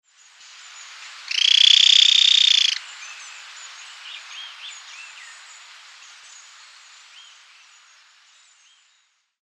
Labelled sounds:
Des Murs's Wiretail (Sylviorthorhynchus desmurii)
- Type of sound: song
- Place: Cerro Nielol, Temuco, IX Region, Chile
- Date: 2003-03-02